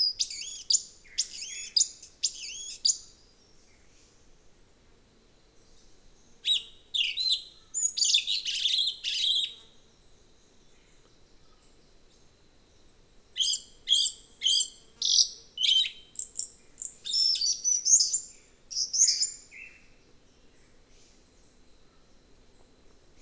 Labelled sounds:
Yellow-legged Thrush (Turdus flavipes)
- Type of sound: song